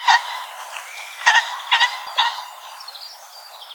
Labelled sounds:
Common Pheasant (Phasianus colchicus)
- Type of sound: flight call
- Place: Auffargis, Yvelines, Île-de-France, France
- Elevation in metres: 170
- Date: 2017-03-19 09:00